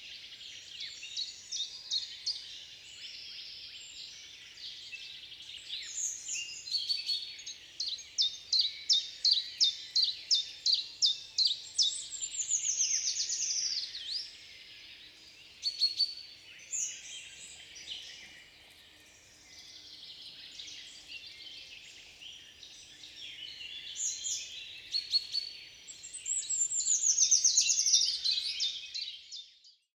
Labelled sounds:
Eurasian Treecreeper (Certhia familiaris)
- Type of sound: song